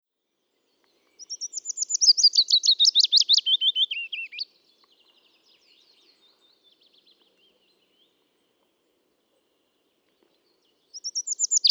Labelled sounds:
Willow Warbler (Phylloscopus trochilus)
- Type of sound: song
- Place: Sätra, Undenäs, Västergötland, Sweden
- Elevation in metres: 110
- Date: 2018-05-13 07:39